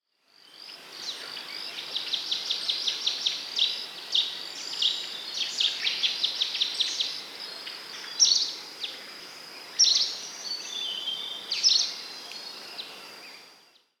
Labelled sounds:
Rufescent Prinia (Prinia rufescens)
- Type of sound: call, song
- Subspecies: beavani
- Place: Thikhong Substation, Thung Yai Naresuan Wildlife Sanctuary, Thailand
- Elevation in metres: 800
- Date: 2017-12-09 09:00